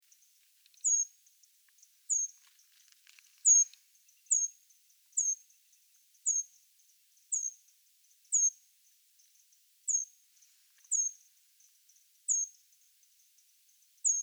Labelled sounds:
Brown Creeper (Certhia americana)
- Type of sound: call
- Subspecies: albescens
- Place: Crest Trail, Chiricahua Mountains, United States
- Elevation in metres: 2600
- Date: 2020-11-17 08:49
- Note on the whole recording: calling while foraging on a trunk